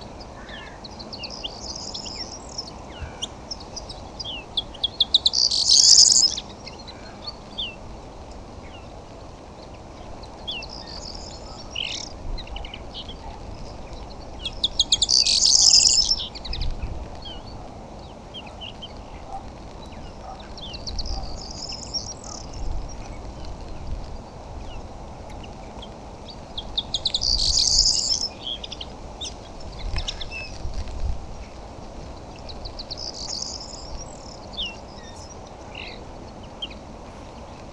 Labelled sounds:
Corn Bunting (Emberiza calandra)
- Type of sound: song